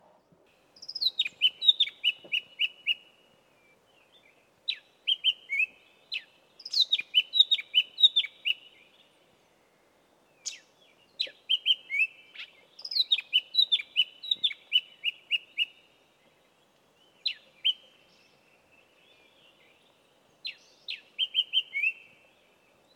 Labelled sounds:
Chestnut-vented Warbler (Curruca subcoerulea)
- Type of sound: song
- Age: adult
- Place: Makana Local Municipality (near Makhanda), Western District, Eastern Cape, South Africa
- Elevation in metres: 220
- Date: 2021-10-02 08:00
- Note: Bird seen singing as it was foraging through some Acacia trees in a small sheltered valley in the early morning in spring